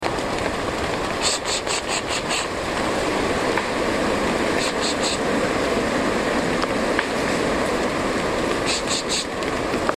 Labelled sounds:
Buff-bellied Monarch (Neolalage banksiana)
- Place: Loru, Espiritu Santo, Vanuatu
- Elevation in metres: 30
- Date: 2010-03-11